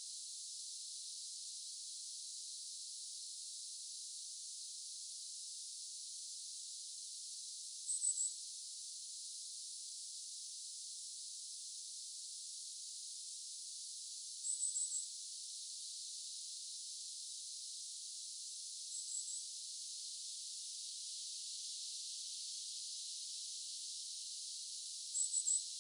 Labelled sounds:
Goldcrest (Regulus regulus)
- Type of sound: call